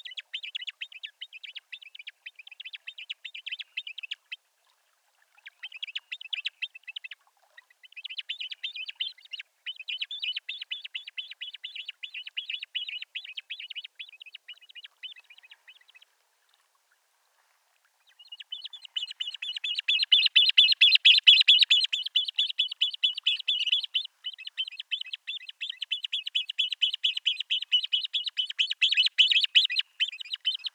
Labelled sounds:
Western Grebe (Aechmophorus occidentalis)